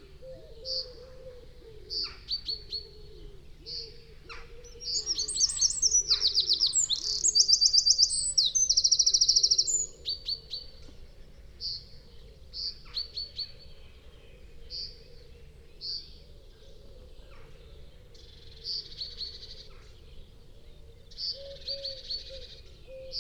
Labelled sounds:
Eurasian Wren (Troglodytes troglodytes)
- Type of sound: song